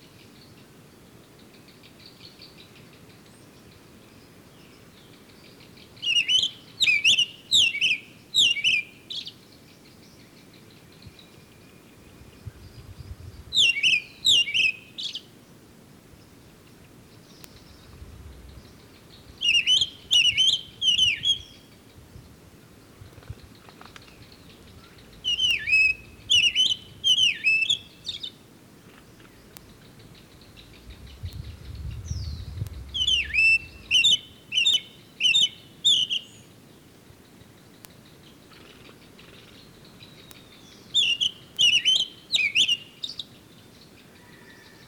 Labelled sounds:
Plumbeous-backed Thrush (Turdus reevei)
- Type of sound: song